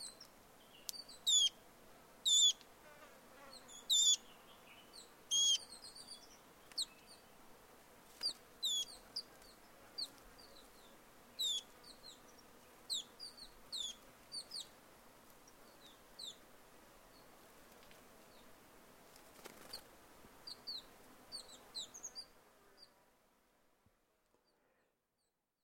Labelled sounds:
Reunion Grey White-eye (Zosterops borbonicus)
- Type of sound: call